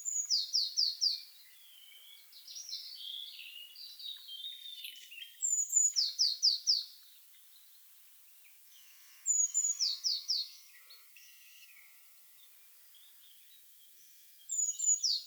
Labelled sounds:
Eurasian Blue Tit (Cyanistes caeruleus)
- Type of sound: song